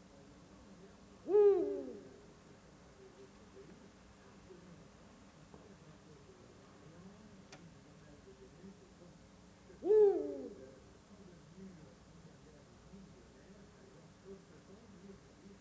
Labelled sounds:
Eurasian Eagle-Owl (Bubo bubo)
- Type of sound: song